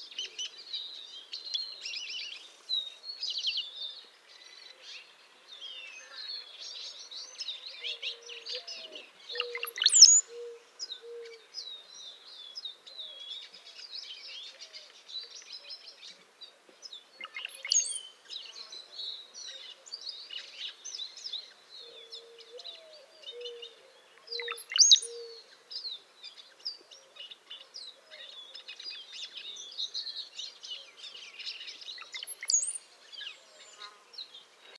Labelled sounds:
Brown-headed Cowbird (Molothrus ater)
- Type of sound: song